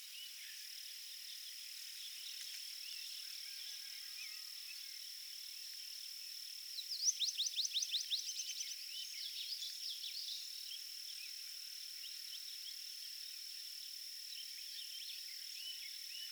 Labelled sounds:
Cinnamon-rumped Seedeater (Sporophila torqueola)
- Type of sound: song